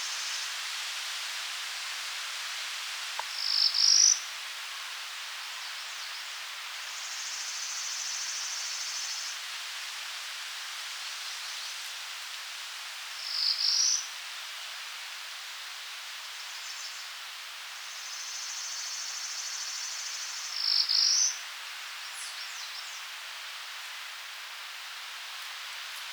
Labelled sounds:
Cerulean Warbler (Setophaga cerulea)
- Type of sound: song